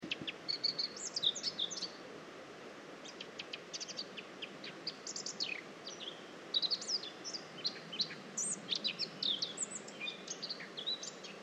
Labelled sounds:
Eurasian Blackcap (Sylvia atricapilla)
- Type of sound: aberrant, song, plastic song
- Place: Localita Priè (near Rocca d'Aveto), Città Metropolitana di Genova, Liguria, Italy
- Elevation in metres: 1200
- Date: 2022-04-14 14:30